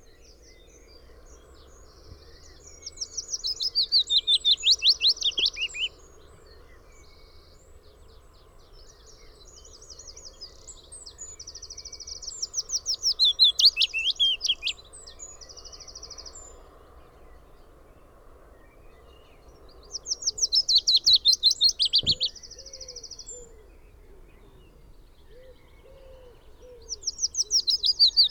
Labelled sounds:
Willow Warbler (Phylloscopus trochilus)
- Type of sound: song